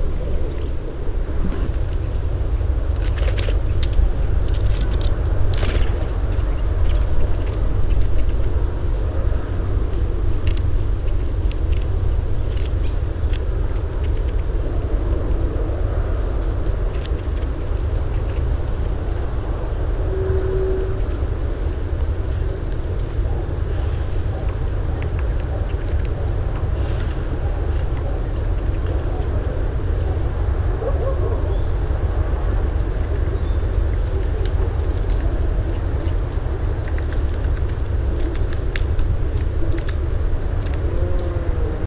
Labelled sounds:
Lesser Spotted Woodpecker (Dryobates minor)